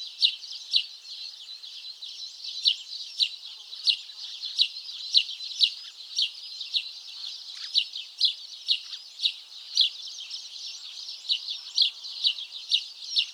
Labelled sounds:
Spanish Sparrow (Passer hispaniolensis)